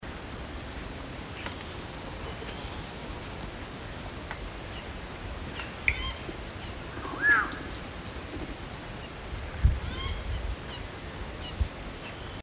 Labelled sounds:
Brown-winged Starling (Aplonis grandis)
- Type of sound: call
- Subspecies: macrura
- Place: Mt Austen, Guadalcanal, Solomon Islands
- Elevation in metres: 360
- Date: 2006-12-12 06:50
- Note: Also unidentified calls. Tape ref. A 134-136, 137